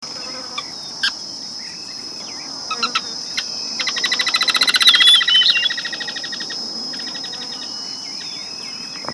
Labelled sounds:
Sociable Weaver (Philetairus socius)
- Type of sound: call
- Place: Benfontijn Gamereserve, Lejweleputswa, Free State, South Africa
- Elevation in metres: 1200
- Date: 2013-01-19